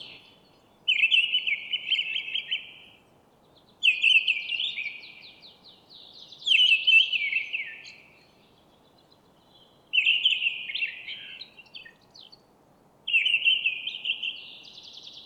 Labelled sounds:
Mistle Thrush (Turdus viscivorus)
- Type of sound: song
- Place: Dahme-Spreewald (near Königs Wusterhausen), Brandenburg, Germany
- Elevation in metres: 40
- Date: 2022-04-24 09:43
- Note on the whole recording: Turdus viscivorus very close to me